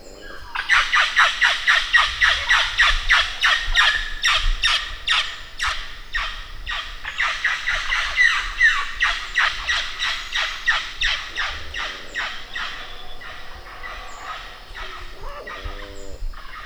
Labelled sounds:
Northern Mealy Amazon (Amazona guatemalae)
- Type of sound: call
- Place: Chan Chich lodge, Belize
- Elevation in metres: 140
- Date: 2019-03-03 06:08